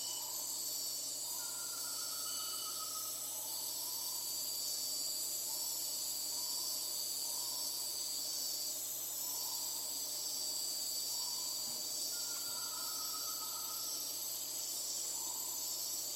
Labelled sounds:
Amazonian Pygmy Owl (Glaucidium hardyi)
- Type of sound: song
- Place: Sena Madureira, Acre, Brazil
- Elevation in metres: 200
- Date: 2017-03-16 22:00
- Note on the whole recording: Recorded at the base camp of the Antimary State Forest, Acre, Brazil